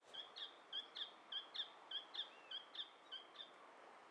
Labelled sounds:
Magellanic Tapaculo (Scytalopus magellanicus)
- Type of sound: call, song
- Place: Hualaihué, Palena, Los Lagos, Chile
- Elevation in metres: 20
- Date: 2017-11-26 10:30